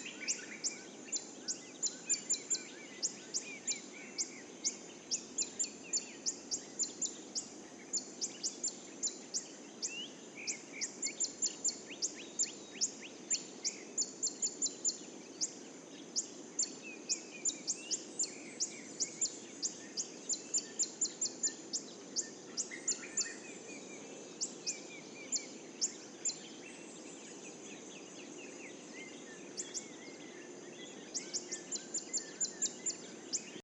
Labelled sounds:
Van Hasselt's Sunbird (Leptocoma brasiliana)
- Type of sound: song